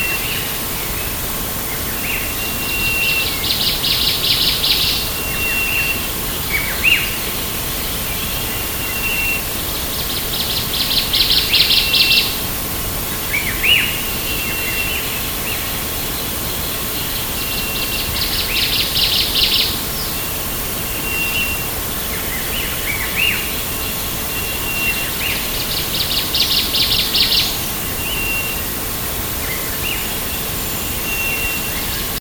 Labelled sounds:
Winifred's Warbler (Scepomycter winifredae)